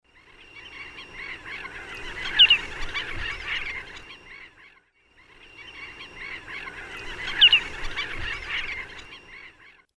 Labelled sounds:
Short-billed Dowitcher (Limnodromus griseus)
- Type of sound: call
- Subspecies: sspp
- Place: Guayas: "Ecuasal", near Salinas, Santa Elena Peninsula, Ecuador
- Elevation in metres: 10